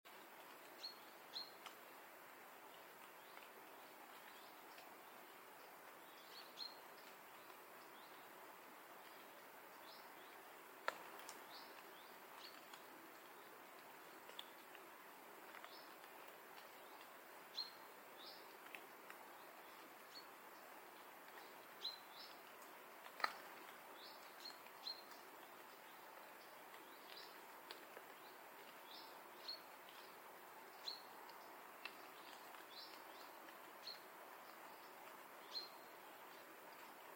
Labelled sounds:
Common Chaffinch (Fringilla coelebs)
- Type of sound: call
- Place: Bobingen / Schwettinger -in Bayern, Germany
- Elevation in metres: 516
- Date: 2019-09-03